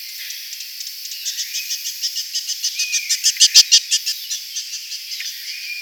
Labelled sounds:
Olive Sunbird (Cyanomitra olivacea)
- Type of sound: alarm call, call
- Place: Vikongwa camp and general area, Ndundulu, Udzungwa Mts, Tanzania
- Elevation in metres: 1385
- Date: 2018-11-02 08:59
- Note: Volume increase and high pass filter applied using Audacity. Bird flyby while calling - alarm call. Different from a "flight call"